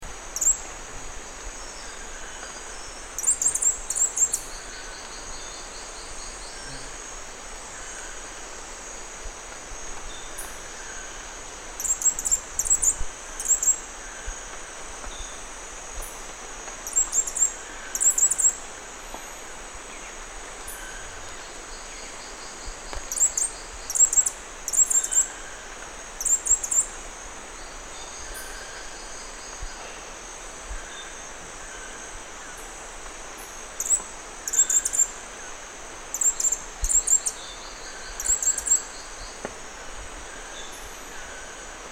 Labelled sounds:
Charming Hummingbird (Polyerata decora)
- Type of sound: song
- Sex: male
- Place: Bosque del Rio Tigre Lodge, Osa Peninsula, Costa Rica
- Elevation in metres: 130
- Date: 2013-06-27 17:08
- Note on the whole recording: On target: individual #3 at the lek adjacent to the lodge. Singing from a perch 8-10m above the ground at a forest light gap. This individual's song perch was 60-70m away from individuals #1 & 2